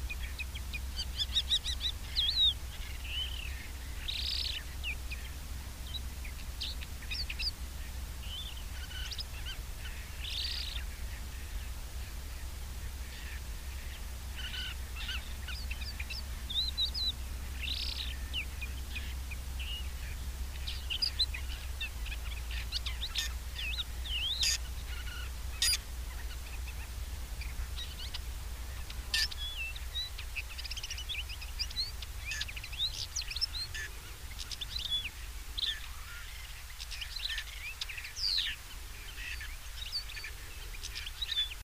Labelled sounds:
Crested Lark (Galerida cristata)